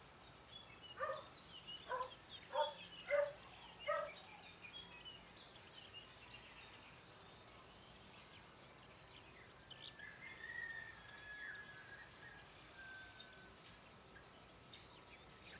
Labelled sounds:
Guaiabero (Bolbopsittacus lunulatus)
- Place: Panan private resort, Philippines
- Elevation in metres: 10
- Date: 2023-03-31 06:17
- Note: Early morning in a small village beween rice fields and the ocean. 8dB Noise reduction and 650kHz highpassfilter. Three high pitched calls, each with three syllables "ti-ti-tii". Edit: Originally mystery byrd: "I've spent a couple of hours here on XC trying to find soething imliar and make sense of it because it seems very distinctive. No luck though."